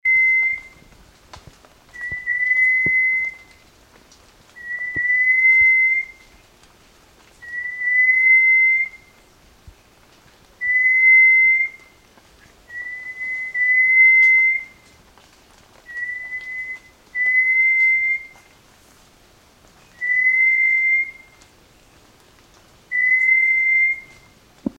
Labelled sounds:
Bicolored Antpitta (Grallaria rufocinerea)
- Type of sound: song
- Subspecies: rufocinerea
- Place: Finca La Selva (Quebrada San Jose), sobre Toche, Cajamarca, Tolima, Colombia
- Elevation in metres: 3200
- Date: 2011-11-10